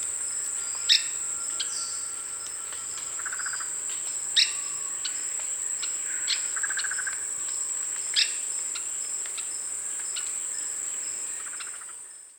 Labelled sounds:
Ochre-bellied Flycatcher (Mionectes oleagineus)